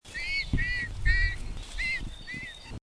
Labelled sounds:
Siberian Crane (Leucogeranus leucogeranus)
- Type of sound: call
- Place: Brykin Bor, Spasskiy rayon, Ryazanskaya oblast', Russian Federation
- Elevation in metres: 150
- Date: 2014-06-15 09:00